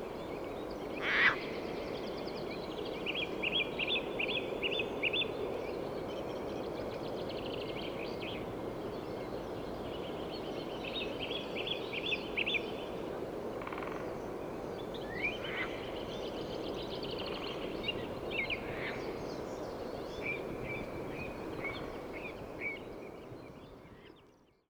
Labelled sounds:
Caspian Tern (Hydroprogne caspia)